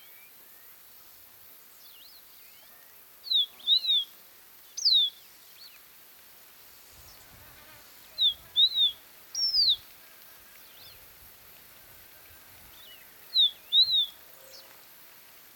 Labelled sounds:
Ibera Seedeater (Sporophila digiacomoi)
- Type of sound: song